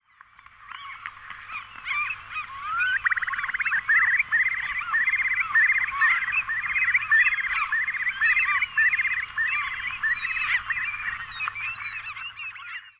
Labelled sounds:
Eurasian Curlew (Numenius arquata)
- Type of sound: call
- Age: adult
- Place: Vinderup, Holstebro Municipality, Central Denmark Region, Denmark
- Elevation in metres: 0
- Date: 2024-03-25 12:39
- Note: Wind noise reduced through EQ